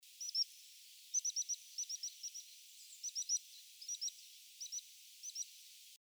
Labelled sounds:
Common Sandpiper (Actitis hypoleucos)
- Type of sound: call
- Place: Gebrande Kamp, Milsbeek, Netherlands
- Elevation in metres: 10
- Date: 2018-09-01 09:00
- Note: One of two birds calling from the ground